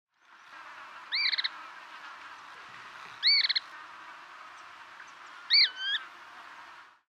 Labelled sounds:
Cliff Flycatcher (Hirundinea ferruginea)